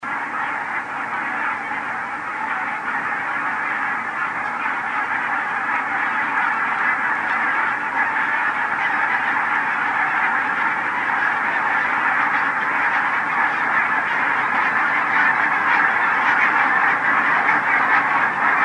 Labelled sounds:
Barnacle Goose (Branta leucopsis)
- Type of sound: flight call
- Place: Matsalu National Park, Haeska, Estonia
- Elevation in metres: 0
- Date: 2018-05-13 12:00
- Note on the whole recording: big flock ca 3000 ind